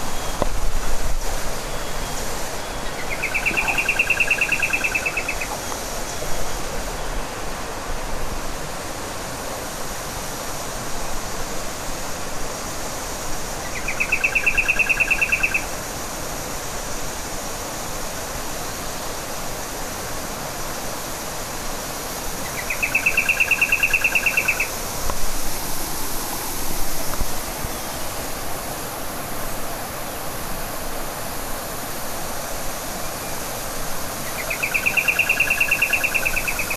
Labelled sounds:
Dusky Antbird (Cercomacroides tyrannina)
- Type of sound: song